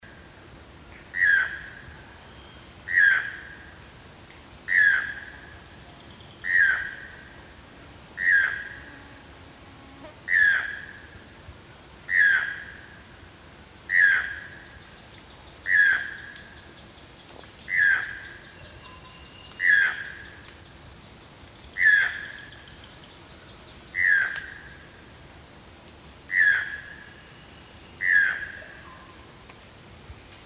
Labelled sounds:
Channel-billed Toucan (Ramphastos vitellinus)
- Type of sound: song
- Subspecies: culminatus
- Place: Napo: Napo Galeras, Ecuador
- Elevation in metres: 1175
- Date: 2005-09-29 17:00